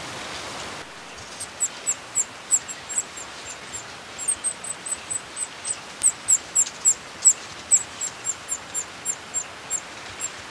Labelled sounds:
Masked Mountain Tanager (Tephrophilus wetmorei)
- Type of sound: call